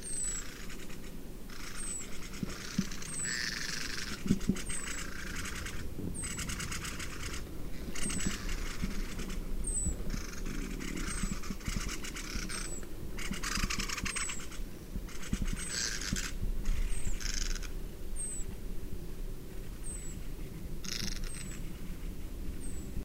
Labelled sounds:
Mistle Thrush (Turdus viscivorus)
- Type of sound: call